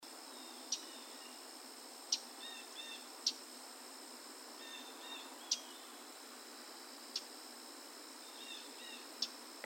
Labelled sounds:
Common Yellowthroat (Geothlypis trichas)
- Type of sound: call
- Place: Stony Creek Metropark, Macomb County, Michigan, United States
- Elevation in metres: 260
- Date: 2015-09-23 11:00
- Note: Removed very low freq sound